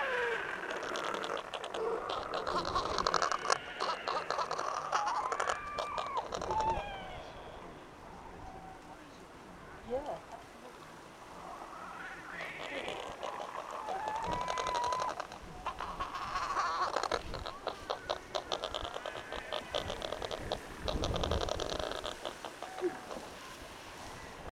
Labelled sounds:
Northern Giant Petrel (Macronectes halli)
- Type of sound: call